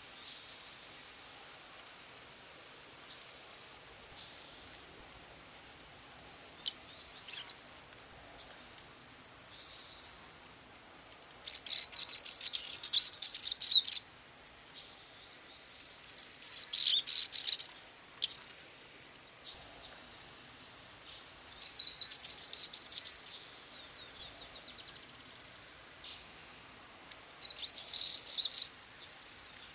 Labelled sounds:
Townsend's Warbler (Setophaga townsendi)